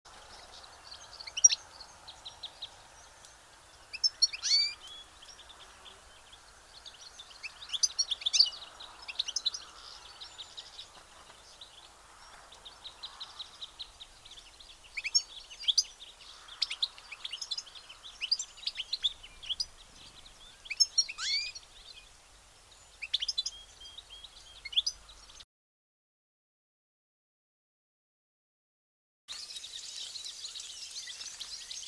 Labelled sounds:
European Goldfinch (Carduelis carduelis)
- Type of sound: call, subsong, aggressive calls
- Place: refugio de la serpiente, estepa, Sevilla, Andalucía, Spain
- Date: 2015-12-21